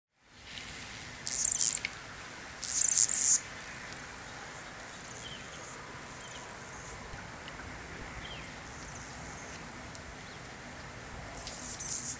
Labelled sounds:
Anna's Hummingbird (Calypte anna)
- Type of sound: song
- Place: trail from Dairy Mart Ponds to Sunset Park, San Diego, San Diego County, California, United States
- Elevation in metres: 10
- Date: 2016-12-31 12:14